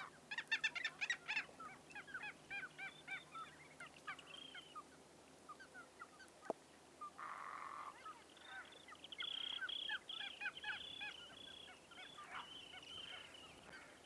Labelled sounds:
Crab-plover (Dromas ardeola)
- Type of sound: call